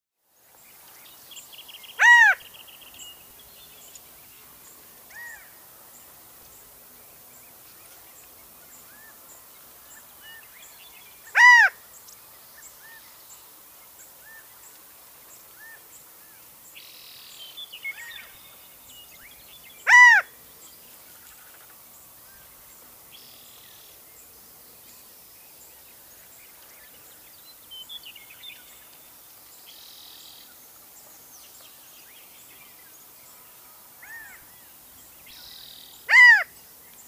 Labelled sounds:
California Quail (Callipepla californica)
- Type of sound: song
- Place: Proctor Valley Rd, San Diego County, California, United States
- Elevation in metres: 170
- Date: 2020-05-14 06:21